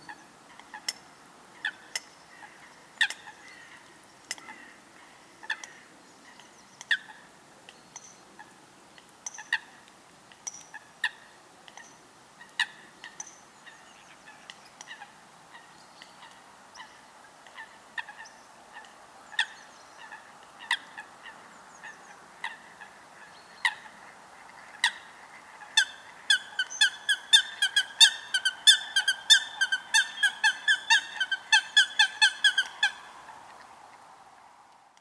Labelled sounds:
Eurasian Coot (Fulica atra)
- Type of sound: call